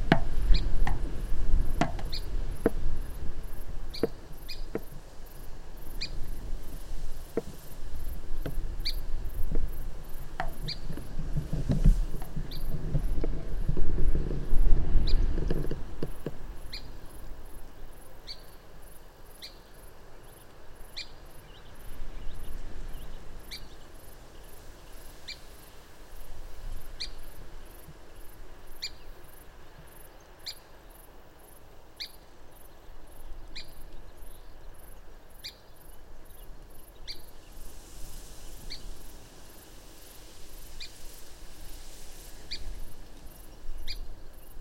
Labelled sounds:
Couch's Kingbird (Tyrannus couchii)
- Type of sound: call